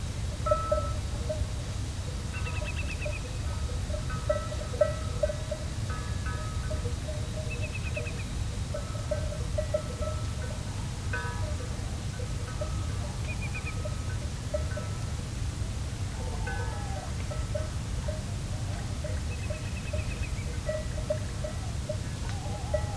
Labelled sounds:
Eurasian Whimbrel (Numenius phaeopus)
- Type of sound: nocturnal flight call
- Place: Sare, Pyrénées-Atlantiques, Nouvelle-Aquitaine, France
- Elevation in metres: 440
- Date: 2021-08-19 06:08